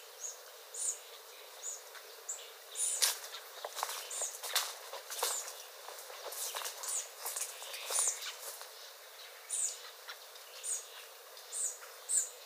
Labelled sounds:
Red-bellied Woodpecker (Melanerpes carolinus)
- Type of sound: call